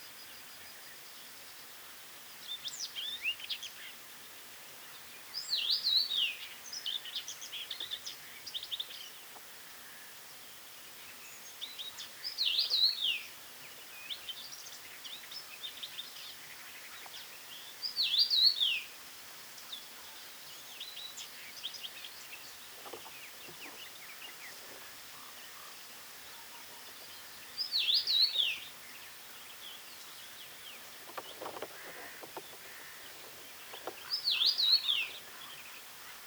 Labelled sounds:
Common Rosefinch (Carpodacus erythrinus)
- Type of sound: song